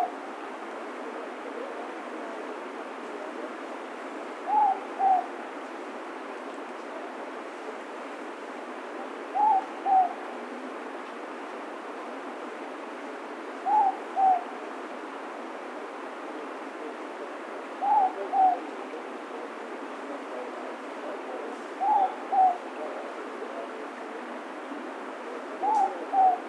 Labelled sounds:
Morepork (Ninox novaeseelandiae)
- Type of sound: song